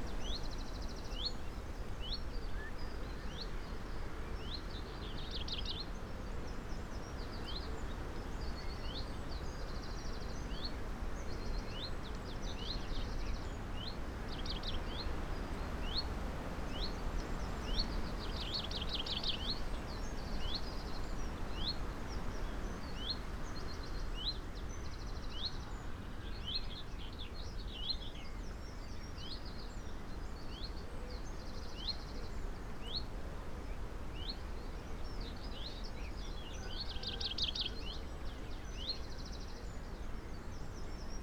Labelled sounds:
Common Chiffchaff (Phylloscopus collybita)